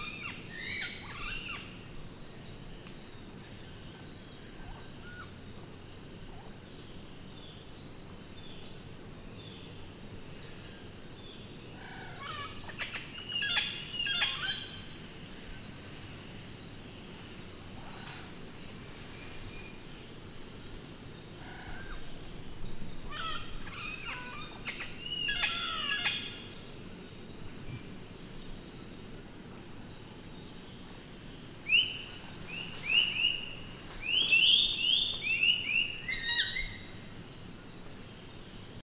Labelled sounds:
Red-fan Parrot (Deroptyus accipitrinus)